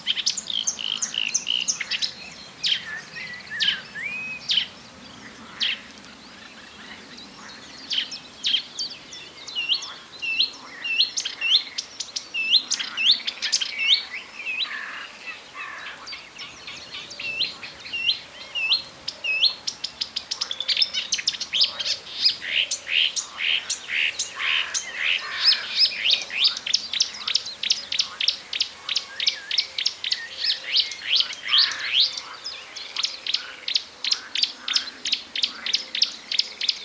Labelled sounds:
Marsh Warbler (Acrocephalus palustris)
- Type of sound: song
- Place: Kalmthout, Antwerpen, Vlaanderen, Belgium
- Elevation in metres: 10
- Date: 2019-06-01 00:00